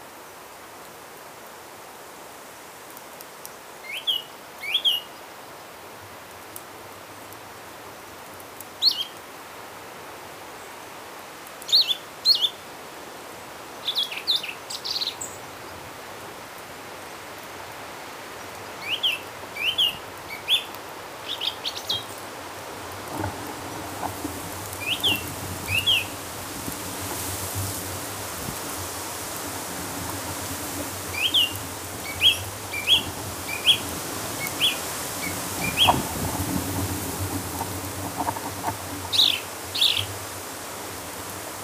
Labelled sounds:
Song Thrush (Turdus philomelos)
- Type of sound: song